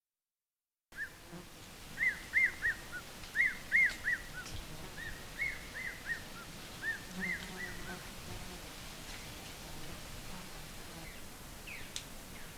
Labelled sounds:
Ornate Hawk-Eagle (Spizaetus ornatus)
- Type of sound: song
- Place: PNN Chiribiquete, Solano, Caquetá, Colombia
- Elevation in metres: 350
- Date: 2000-01-01